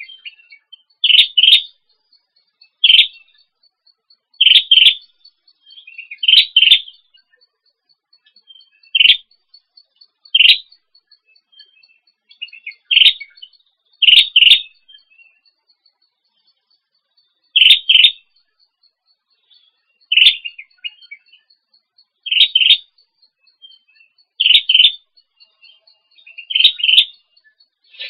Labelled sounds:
Dark-necked Tailorbird (Orthotomus atrogularis)
- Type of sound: call